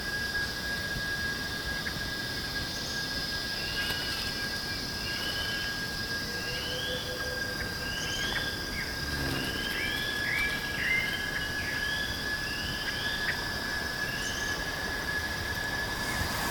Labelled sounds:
Blackish Rail (Pardirallus nigricans)
- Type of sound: song
- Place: PP Urugua-i, Misiones, Argentina
- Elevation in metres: 320
- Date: 2018-12-02 19:30